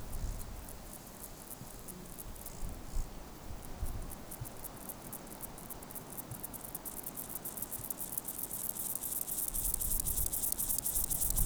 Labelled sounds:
Chorthippus apricarius
- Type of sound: courtship song
- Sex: male
- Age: adult
- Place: Col de la Crouzette, France
- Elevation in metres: 1240
- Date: 1993-08-17 11:00
- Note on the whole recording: m+v balts in zon, 22.5°C, setting:10.0, social: mf